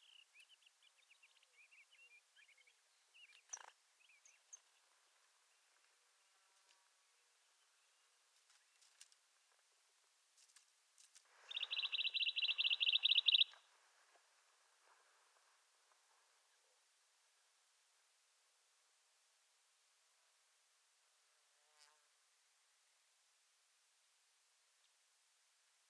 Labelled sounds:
Juniper Titmouse (Baeolophus ridgwayi)